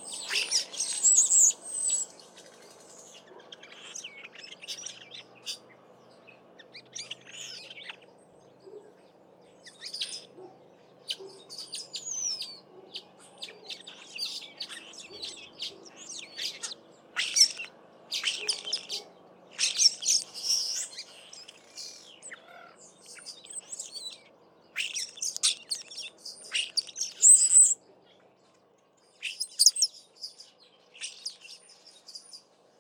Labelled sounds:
Common Starling (Sturnus vulgaris)
- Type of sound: song